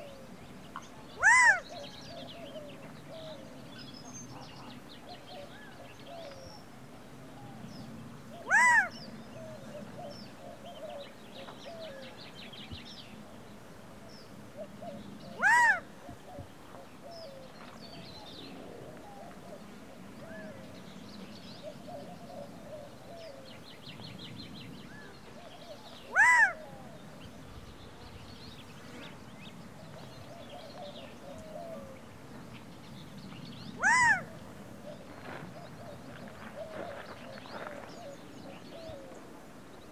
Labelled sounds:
Gambel's Quail (Callipepla gambelii)